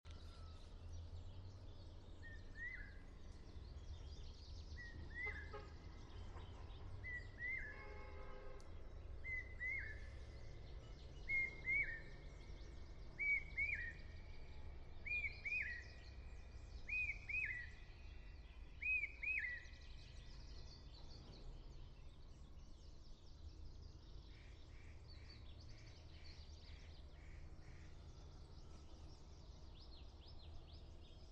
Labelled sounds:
Large Hawk-Cuckoo (Hierococcyx sparverioides)
- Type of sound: song
- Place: Erlang, Sichuan, China
- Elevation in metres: 2400
- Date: 2016-06-07 10:00